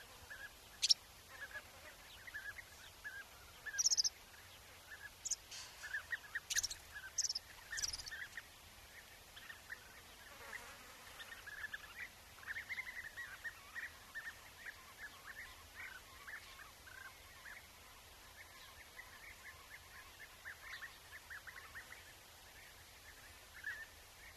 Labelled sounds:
European Bee-eater (Merops apiaster)